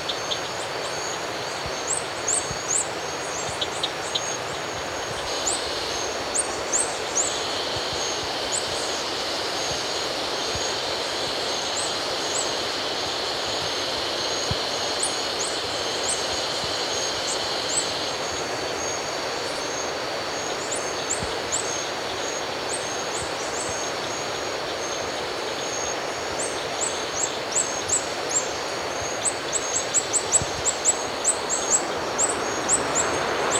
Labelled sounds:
Orange-fronted Plushcrown (Metopothrix aurantiaca)
- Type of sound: call
- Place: Napo: km 1.5 Inchillaqui road near Archidona, Ecuador
- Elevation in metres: 560
- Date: 2005-03-23 17:30